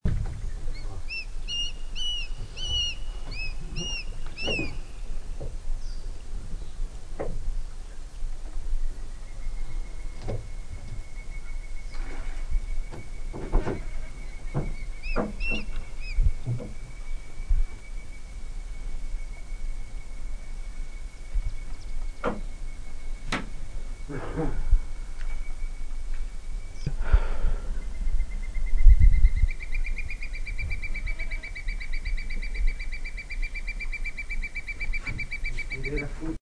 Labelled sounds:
Great Black Hawk (Buteogallus urubitinga)
- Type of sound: call
- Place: Tucuruí dam, left margin of the lake, state of Pará, Brazil
- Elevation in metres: 70
- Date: 2007-09-22 14:00
- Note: a pair mating, and others individuals